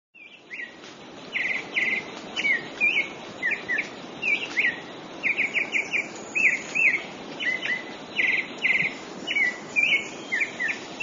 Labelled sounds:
Chestnut-bellied Thrush (Turdus fulviventris)
- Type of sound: song
- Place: Río Blanco (Parte Alta), Cordillera del Cóndor, Ecuador
- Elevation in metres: 2100
- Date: 2017-02-14 06:20